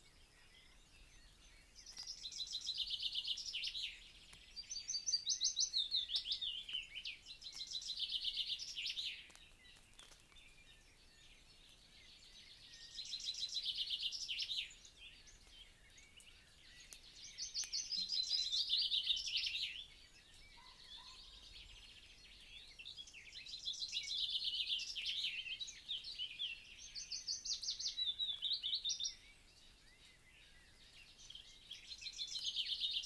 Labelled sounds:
Common Chaffinch (Fringilla coelebs)
- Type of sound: song
- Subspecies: coelebs
- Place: Ryedale District (near West Lutton), North Yorkshire, England, United Kingdom
- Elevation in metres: 100
- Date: 2020-05-04 05:03